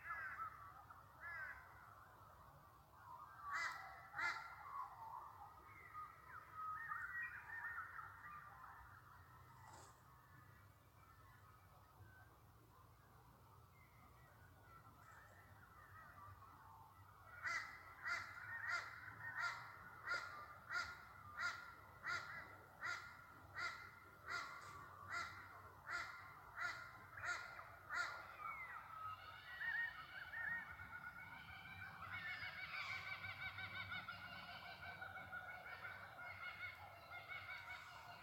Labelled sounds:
Torresian Crow (Corvus orru)
- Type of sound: call